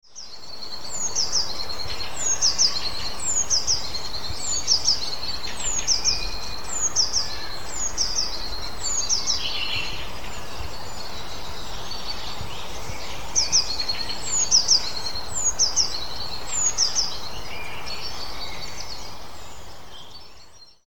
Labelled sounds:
Eurasian Blue Tit (Cyanistes caeruleus)
- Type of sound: song
- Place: Jolkby, Kirkkonummi, Uusimaa, Finland
- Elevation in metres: 40
- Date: 2014-04-14 10:58